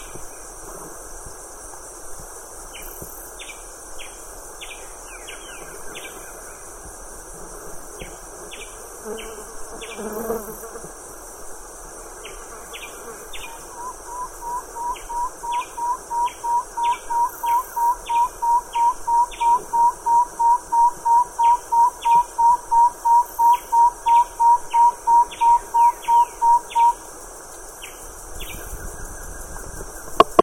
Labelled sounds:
Spotted Bamboowren (Psilorhamphus guttatus)
- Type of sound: song